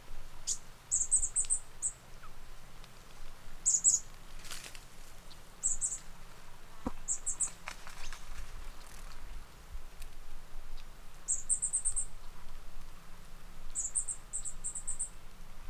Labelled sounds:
Chestnut-backed Chickadee (Poecile rufescens)
- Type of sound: call